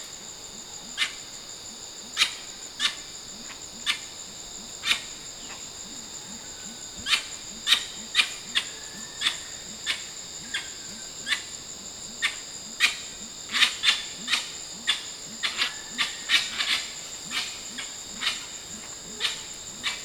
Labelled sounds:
Grey-winged Trumpeter (Psophia crepitans)
- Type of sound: call